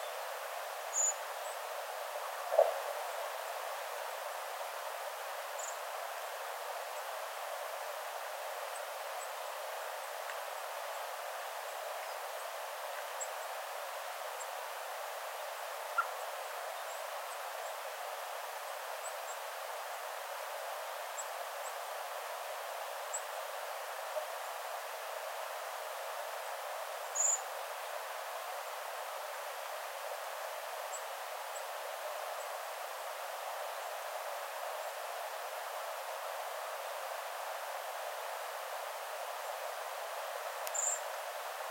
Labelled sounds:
Common Blackbird (Turdus merula)
- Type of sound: call